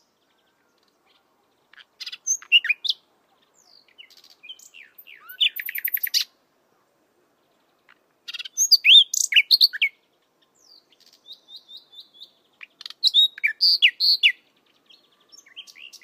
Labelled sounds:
Common Nightingale (Luscinia megarhynchos)
- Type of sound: aberrant